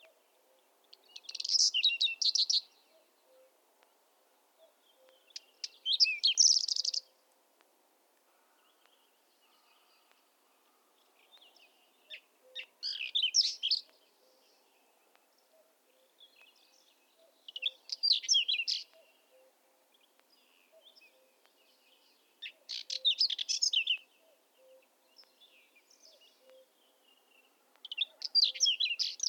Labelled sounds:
Whinchat (Saxicola rubetra)
- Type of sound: mimicry/imitation, song
- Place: Vasstjärnen, Holmsjöarna, Borlänge, Sweden
- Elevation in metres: 110
- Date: 2019-05-18 02:32
- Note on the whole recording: Song with mimicry from a tree in an open field close to the lake. The ticking in the background is an electric fence